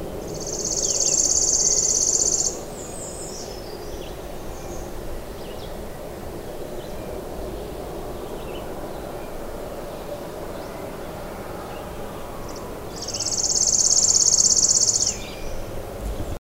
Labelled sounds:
Worm-eating Warbler (Helmitheros vermivorum)
- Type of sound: song